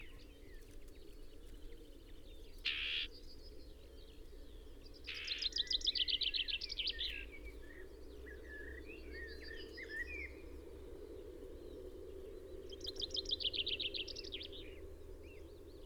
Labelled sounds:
Common Whitethroat (Curruca communis)
- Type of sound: call
- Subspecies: communis
- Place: Ryedale District, (near Helperthorpe), North Yorkshire, England, United Kingdom
- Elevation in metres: 80
- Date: 2019-06-03 05:41